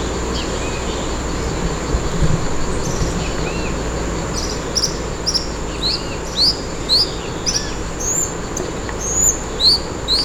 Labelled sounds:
Scaly-breasted Hummingbird (Phaeochroa cuvierii)
- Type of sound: song